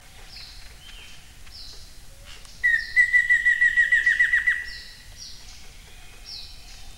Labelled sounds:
Mayan Antthrush (Formicarius moniliger)